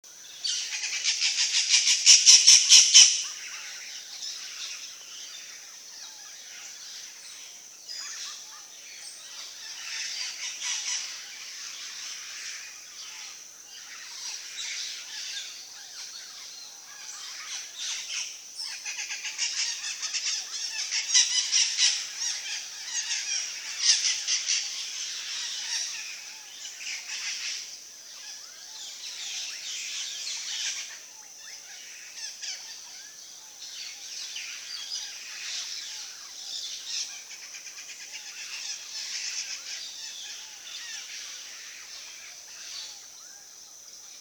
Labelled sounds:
White-fronted Amazon (Amazona albifrons)
- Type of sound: call, flight call
- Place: Col. Santa Monica, San Pedro Sula, Honduras
- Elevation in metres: 90
- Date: 2015-01-11 08:00
- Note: A large group foraging on african palm fruits